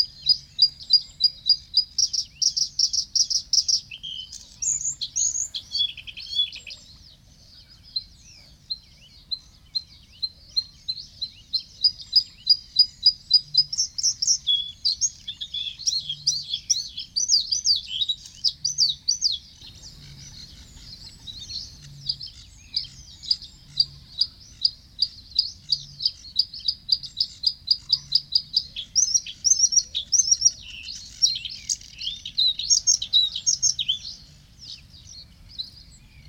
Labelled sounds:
Bluethroat (Luscinia svecica)
- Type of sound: song